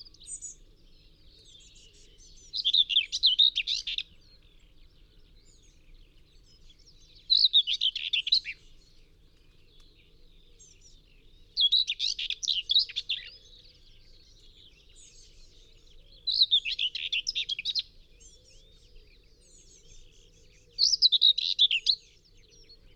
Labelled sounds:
Common Whitethroat (Curruca communis)
- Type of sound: song